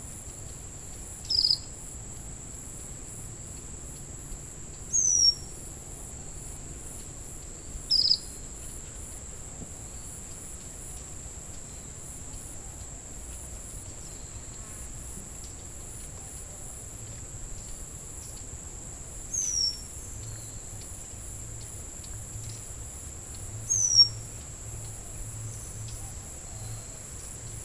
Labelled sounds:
Red Avadavat (Amandava amandava)